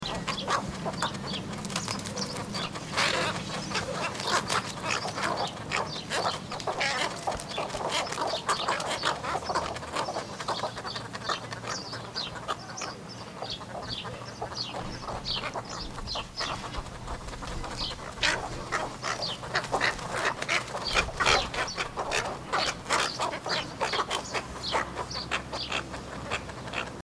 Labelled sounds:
Western Cattle Egret (Bubulcus ibis)
- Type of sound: call
- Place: Boumalne du Dades, Morocco
- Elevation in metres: 1570
- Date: 2009-02-10 18:00
- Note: group in roosting tree